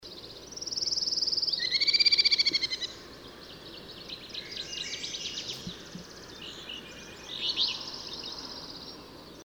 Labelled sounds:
Merlin (Falco columbarius)
- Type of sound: call
- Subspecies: suckleyi
- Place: Meziadin Lake Provincial Park, British Columbia, Canada
- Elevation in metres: 260
- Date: 2014-06-25 05:52
- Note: 1st recording of long series of a nesting pair; shorter calls certainly came from adults; calls that sounded like begging calls came from a bird that was not seen well but could fly and was adult sized (it is late June; could be fledged begging young)